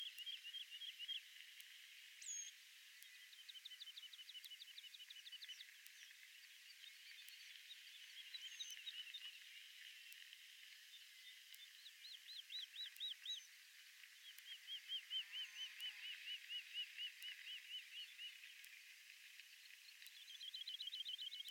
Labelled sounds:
Red-throated Pipit (Anthus cervinus)
- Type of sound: flight call
- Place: Albussac, Corrèze, Nouvelle-Aquitaine, France
- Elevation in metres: 500
- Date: 2021-04-30 7:35